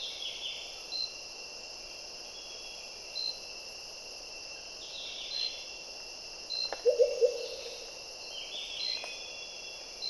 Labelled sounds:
Black-faced Coucal (Centropus melanops)
- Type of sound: song